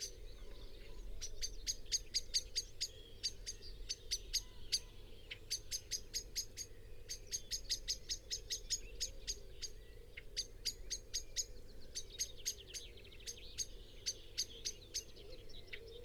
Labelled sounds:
Common Blackbird (Turdus merula)
- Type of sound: alarm call, call, flight call
- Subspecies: merula
- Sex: male
- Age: adult
- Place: Ryedale District (near Helperthorpe), North Yorkshire, England, United Kingdom
- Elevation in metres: 80
- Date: 2022-05-07 06:05